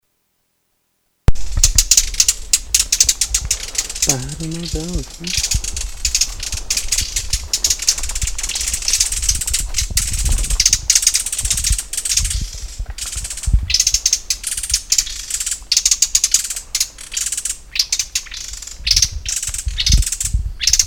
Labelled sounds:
Grey-breasted Wood Wren (Henicorhina leucophrys)
- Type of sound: call, song
- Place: Cuericí, Cartago, Costa Rica
- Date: 2009-06-19